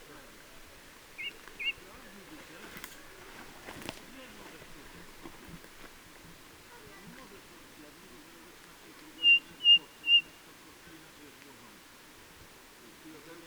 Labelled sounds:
Ring Ouzel (Turdus torquatus)
- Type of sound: subsong